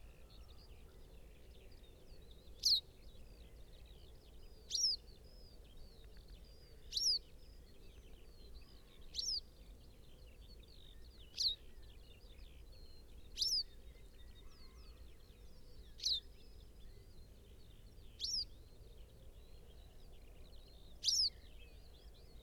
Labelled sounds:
Western Yellow Wagtail (Motacilla flava)